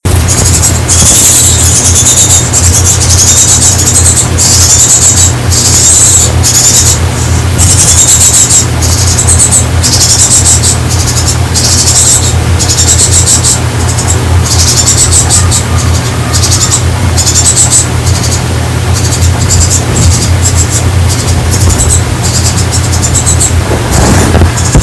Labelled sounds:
Great Tit (Parus major)
- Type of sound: begging call
- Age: juvenile
- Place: Ringvägen Övre (near Fagersta), Fagersta Municipality, Västmanlands län, Sweden
- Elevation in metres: 120
- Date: 2020-06-10 08:00
- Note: about 12 days old juvenil in birdhouse